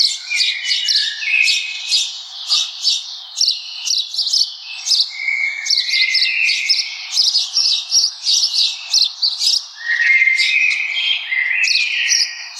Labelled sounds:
House Sparrow (Passer domesticus)
- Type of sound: call